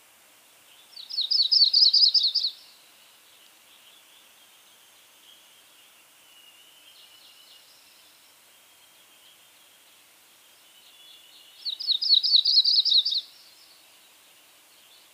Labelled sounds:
Audubon's Warbler (Setophaga auduboni)
- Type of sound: song